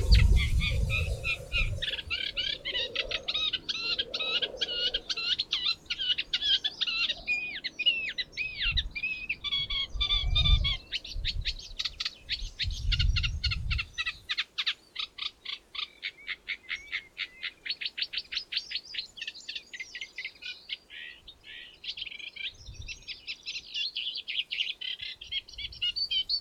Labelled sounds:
Eurasian Reed Warbler (Acrocephalus scirpaceus)
- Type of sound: song